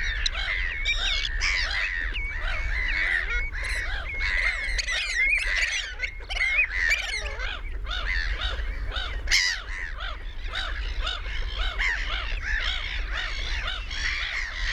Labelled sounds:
Black-headed Gull (Chroicocephalus ridibundus)